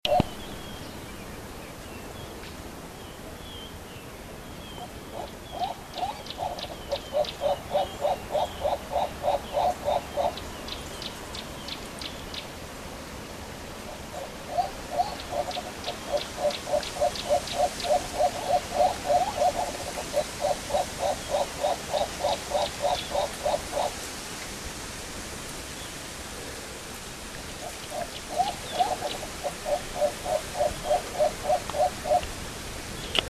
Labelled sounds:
White-cheeked Turaco (Menelikornis leucotis)
- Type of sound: song
- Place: Born Free, Menagesha town, Ethiopia
- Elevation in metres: 2531
- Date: 2010-02-21